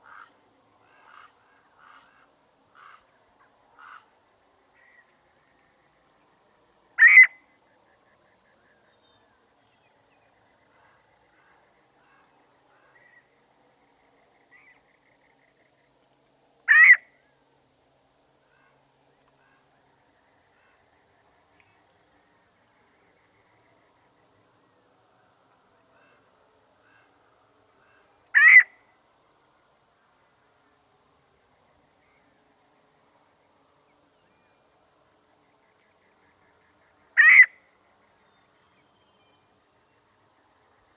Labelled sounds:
Scaled Quail (Callipepla squamata)